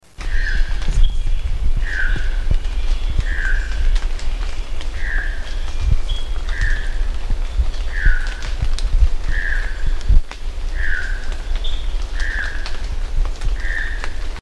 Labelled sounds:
Choco Toucan (Ramphastos brevis)
- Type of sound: song
- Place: Mindo, Pichincha, Ecuador
- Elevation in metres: 1400
- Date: 2003-02-26 9:00